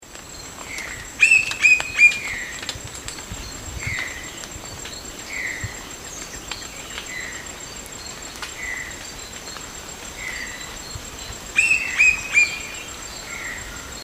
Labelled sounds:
Blond-crested Woodpecker (Celeus flavescens)
- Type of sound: Song
- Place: Entre Rios (Bahia), Brazil
- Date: 2010-06-25 8:25